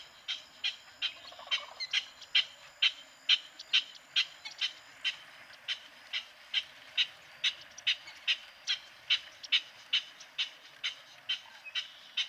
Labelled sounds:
King Rail (Rallus elegans)
- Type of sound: call